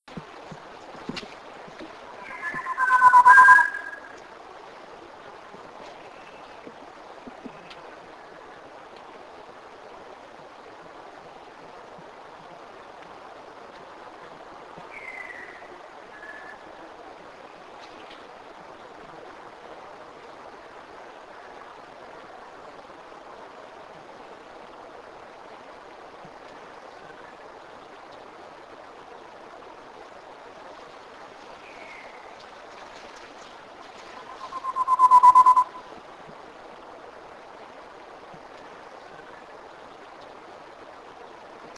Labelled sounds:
Grey-naped Antpitta (Grallaria griseonucha)
- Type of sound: song
- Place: La Mucuy, Sierra Nevada NP, Merida, Venezuela
- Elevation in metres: 1700
- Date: 2001-12-01 00:00